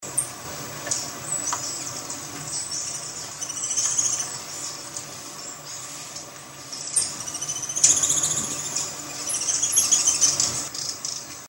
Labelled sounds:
Purple-bibbed Whitetip (Urosticte benjamini)
- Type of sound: call
- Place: Tandayapa Bird Lodge, Tandayapa Valley, Pichincha, Ecuador
- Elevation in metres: 1700
- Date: 2007-01-09 14:30
- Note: This was gleaned from a longer recording including four other species of hummers at the same feeders. High pitched 'tick' notes and rapid calls I believe are both from this species